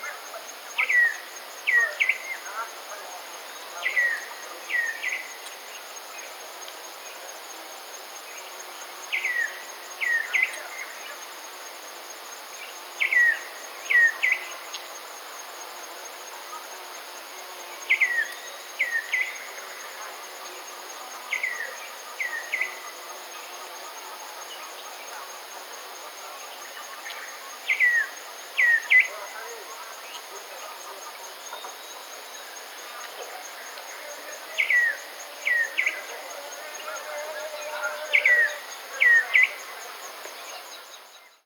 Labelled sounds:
African Emerald Cuckoo (Chrysococcyx cupreus)
- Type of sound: song